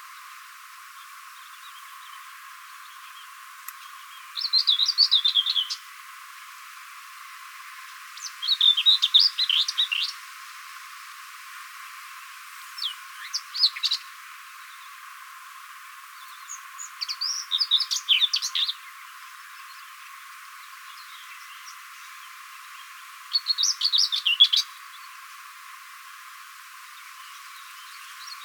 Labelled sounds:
Common Whitethroat (Curruca communis)
- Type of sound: song